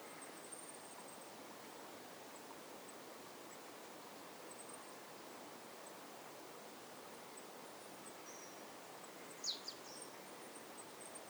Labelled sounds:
Marsh Tit (Poecile palustris)
- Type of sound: call